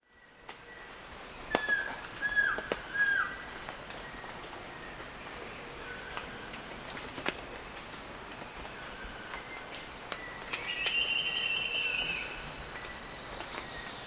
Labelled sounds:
Black-throated Trogon (Trogon rufus)
- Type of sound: song
- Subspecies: tenellus
- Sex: male
- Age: adult
- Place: Esquinas Rainforest Lodge, La Gamba, Puntarenas, Costa Rica
- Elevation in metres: 90
- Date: 2023-07-04 06:36